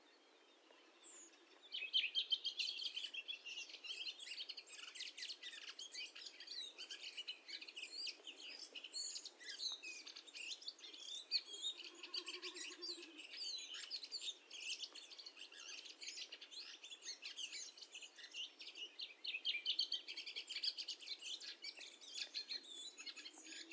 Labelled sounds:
Redwing (Turdus iliacus)
- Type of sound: song
- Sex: male
- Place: Uckermark (near Schwedt), gryfiński, Brandenburg, Germany
- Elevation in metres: 0
- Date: 2023-04-08 13:00